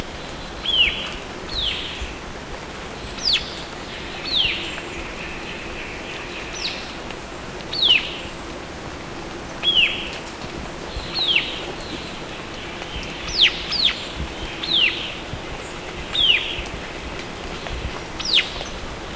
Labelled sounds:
White-capped Tanager (Sericossypha albocristata)
- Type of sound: song
- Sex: female, male
- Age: adult
- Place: Garcia Trail, Abra Patricia, Peru
- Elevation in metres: 1900
- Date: 2022-11-16 08:00